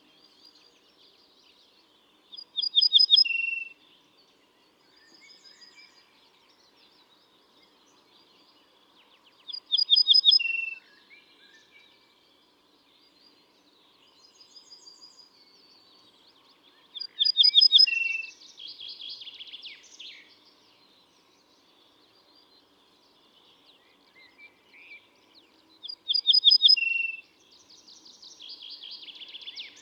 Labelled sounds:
Ortolan Bunting (Emberiza hortulana)
- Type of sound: song